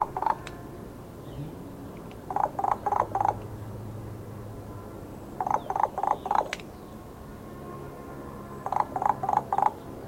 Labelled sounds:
Northern Raven (Corvus corax)
- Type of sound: call
- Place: Castaic Lagoon park, Los Angeles County, California, United States
- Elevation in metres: 360
- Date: 2016-03-12 11:37
- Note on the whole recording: Recorded in a suburban park while the bird was perched in a pine at a distance of about 8 meters. Sounds of machinery are also audible in the background. Equipment: Sony PCM-M10 recorder, Sennheiser ME62 microphone, and a Telinga 22 inch parabola. Modifications to the file: none